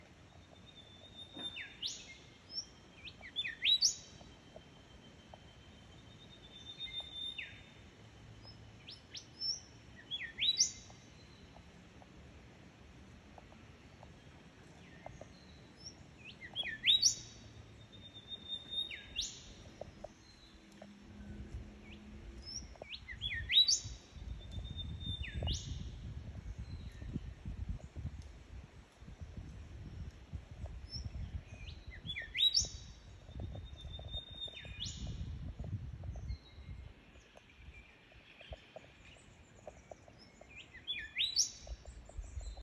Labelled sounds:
Australian Golden Whistler (Pachycephala pectoralis)
- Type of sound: call, song
- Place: Olinda, Victoria, Australia
- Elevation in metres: 110
- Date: 2022-10-09 14:30